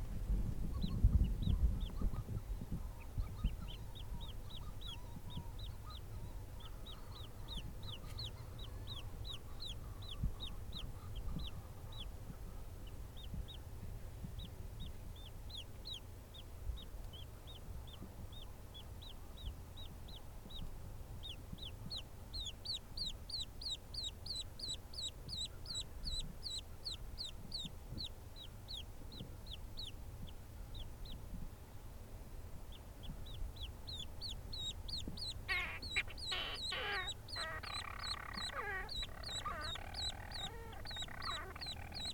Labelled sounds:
European Storm Petrel (Hydrobates pelagicus)